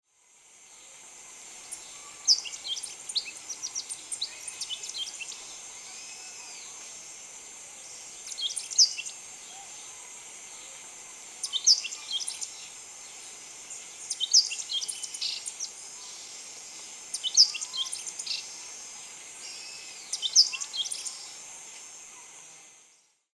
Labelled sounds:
White-vented Euphonia (Euphonia minuta)
- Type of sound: song
- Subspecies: humilis
- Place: Esmeraldas: Playa de Oro, village and vicinity, Río Santiago, Ecuador
- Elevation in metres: 60
- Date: 1997-04-17